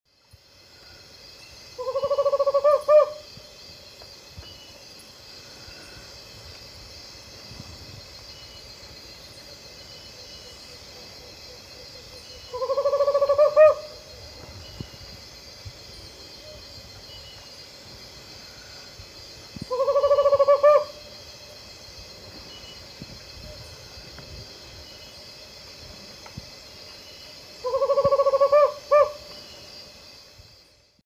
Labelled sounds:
Tropical Screech Owl (Megascops choliba)
- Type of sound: song
- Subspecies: cruciger
- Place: Loreto: between Iquitos and mouth of Río Napo, Peru
- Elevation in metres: 100